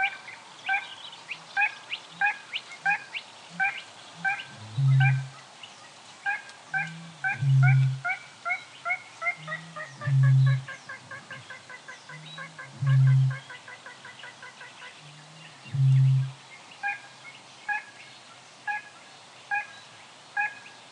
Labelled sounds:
Little Crake (Zapornia parva)
- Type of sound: song